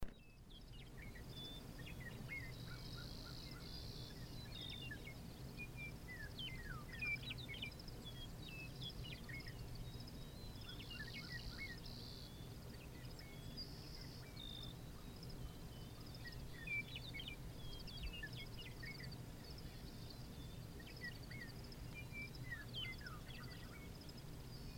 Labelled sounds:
Clay-colored Sparrow (Spizella pallida)
- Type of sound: song
- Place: Kevin Rim, Toole County, Montana, United States
- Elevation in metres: 1200
- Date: 2015-06-06 04:21
- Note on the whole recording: Recording amplified